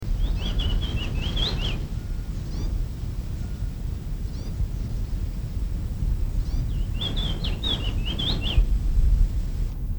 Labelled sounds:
Cream-throated White-eye (Zosterops atriceps)
- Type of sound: song
- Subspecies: fuscifrons
- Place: Kali Batu Putih, Halmahera, Indonesia
- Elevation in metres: 70